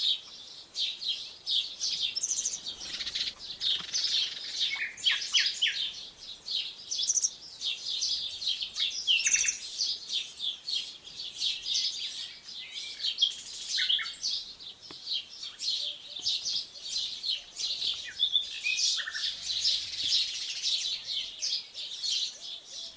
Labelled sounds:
House Sparrow (Passer domesticus)